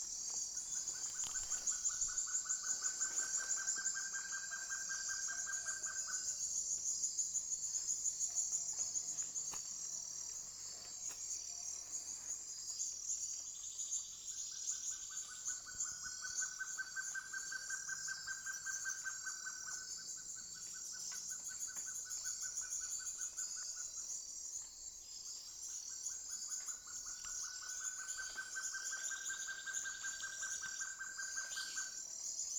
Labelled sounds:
Guianan Trogon (Trogon violaceus)
- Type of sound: song
- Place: Close to Ramal do Pau Rosa, Manaus, Amazonas, Brazil
- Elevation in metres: 100
- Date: 2020-12-23 06:30